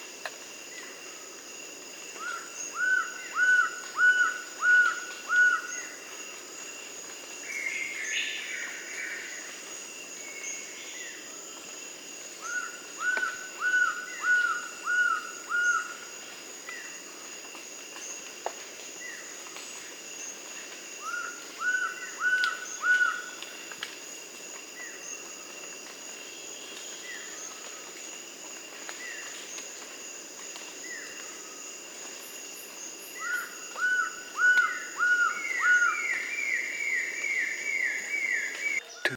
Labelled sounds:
Black-throated Trogon (Trogon rufus)
- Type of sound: song